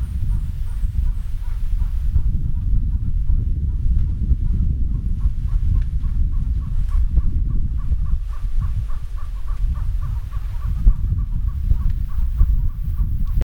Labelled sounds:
Slaty-tailed Trogon (Trogon massena)
- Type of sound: song